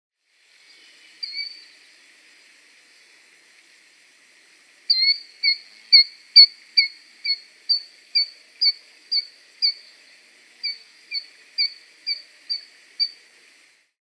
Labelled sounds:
Killdeer (Charadrius vociferus)
- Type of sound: flight call
- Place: Biolab Road, Canaveral National Seashore, Brevard County, Florida, United States
- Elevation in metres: 0
- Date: 2013-07-07 12:00